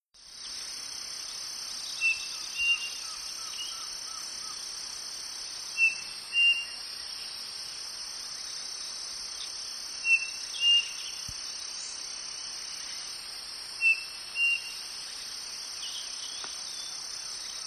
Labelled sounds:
Striped Cuckoo (Tapera naevia)
- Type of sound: song
- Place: Ubatuba. Fazenda Cambucá, Brazil
- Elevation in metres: 20
- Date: 2018-07-24 08:11
- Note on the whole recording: Ave cantando no início da manhã na beira do lago Cambucá. Estava sobre as árvores e arbustos da vegetação ciliar . Um segundo indivíduo foi ouvido alguns metros afastado, possivelmente uma fêmea . O dia amanhecia fortemente nublado, com temperaturas baixas